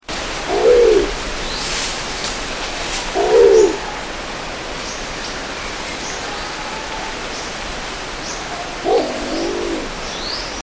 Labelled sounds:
Grey Imperial Pigeon (Ducula pickeringii)
- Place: Pandan Island, Honda Bay, Palawan, Philippines
- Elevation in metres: 2
- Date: 2009-04-26 16:00